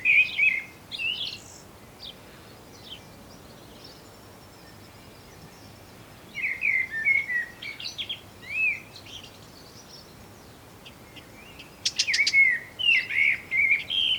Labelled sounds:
Common Blackbird (Turdus merula)
- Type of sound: song